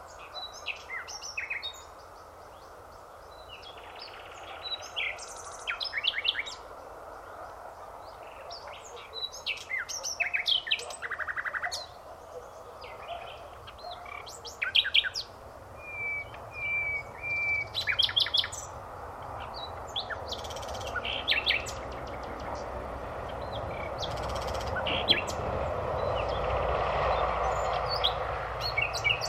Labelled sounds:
Common Nightingale (Luscinia megarhynchos)
- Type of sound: song
- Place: Fiľakovo, Lučenec, Banskobystrický kraj, Slovakia
- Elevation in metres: 200
- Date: 2021-04-28 20:00